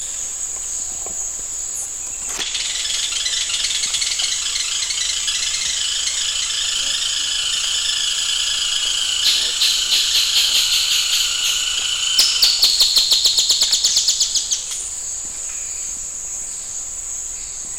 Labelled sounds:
Plain-brown Woodcreeper (Dendrocincla fuliginosa)
- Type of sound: rattle
- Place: km 88 area, Bolivar, Venezuela
- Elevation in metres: 100
- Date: 1994-07-04 09:30
- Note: ID certainty 100%. (Archiv. tape 11 side B track 2 seq. A)